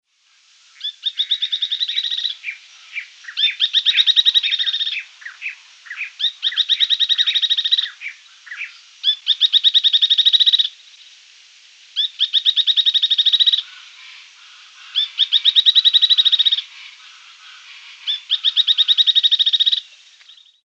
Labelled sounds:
Cinereous-breasted Spinetail (Synallaxis hypospodia)
- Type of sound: song
- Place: Rio Pixaim, Transpantaneira, Brazil
- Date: 1995-11-14